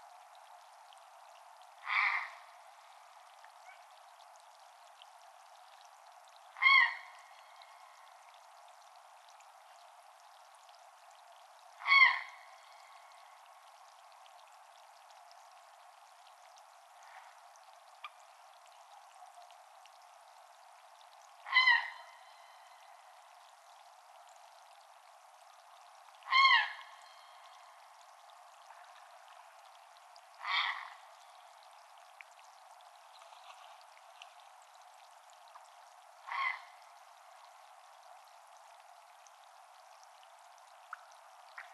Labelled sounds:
Grey Heron (Ardea cinerea)
- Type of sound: call